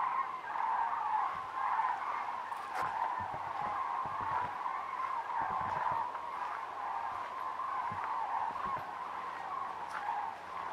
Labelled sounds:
Common Crane (Grus grus)